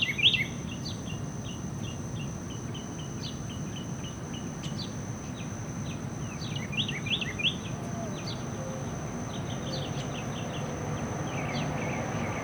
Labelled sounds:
Carolina Wren (Thryothorus ludovicianus)
- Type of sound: song